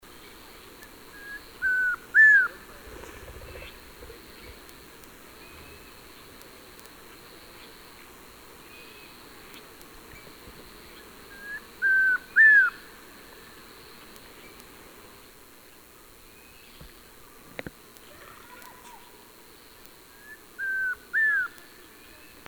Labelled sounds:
Chestnut-crowned Antpitta (Grallaria ruficapilla)
- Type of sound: song
- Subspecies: connectens
- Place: Loja: Papaya, s bank of Río Paquishapa, Ecuador
- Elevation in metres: 1900
- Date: 1992-11-03